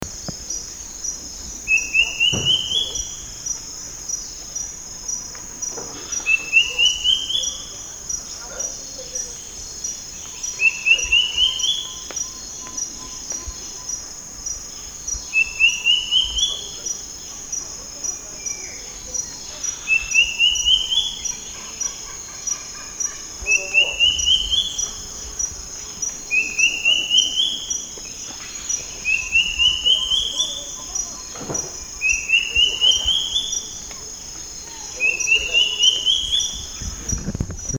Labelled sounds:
Square-tailed Drongo-Cuckoo (Surniculus lugubris)
- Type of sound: song
- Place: Kinabatangan District (near Kinabatangan), Bahagian Sandakan, Sabah, Malaysia
- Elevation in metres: 20
- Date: 2022-05-25 07:00